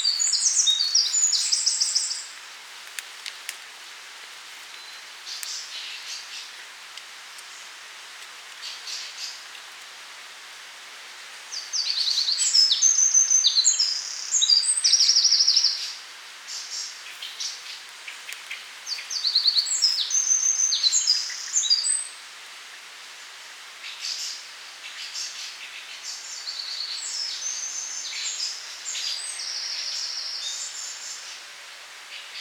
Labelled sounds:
Eurasian Wren (Troglodytes troglodytes)
- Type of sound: song